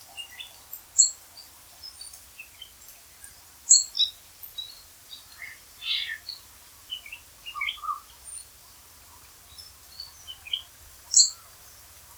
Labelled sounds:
Forest Wagtail (Dendronanthus indicus)
- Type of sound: call
- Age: adult
- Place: Lam Toiting (near Bangkok), Nong Chok, Bangkok, Thailand
- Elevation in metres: 0
- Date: 2023-12-09 10:51